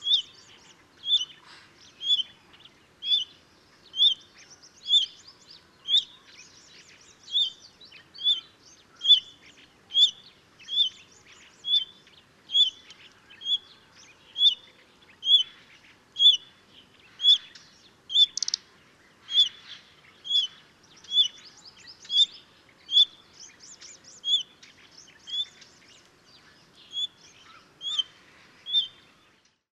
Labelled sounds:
Red-breasted Flycatcher (Ficedula parva)
- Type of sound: call